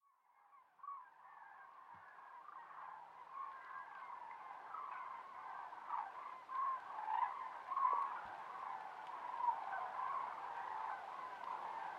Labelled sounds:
Common Crane (Grus grus)
- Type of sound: flight call, song
- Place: Saint Benoit en Woevre - Centre (near Vigneulles-lès-Hattonchâtel), Meuse, Grand Est, France
- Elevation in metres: 220
- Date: 2022-12-29 08:00